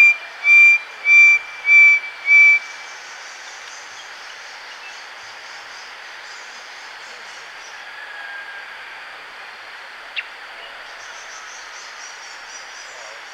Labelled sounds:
Blue Bird-of-paradise (Paradisaea rudolphi)
- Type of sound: song